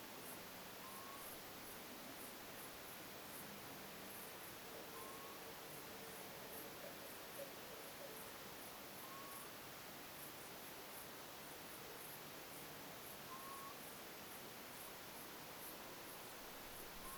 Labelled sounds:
Little Owl (Athene noctua)
- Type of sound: call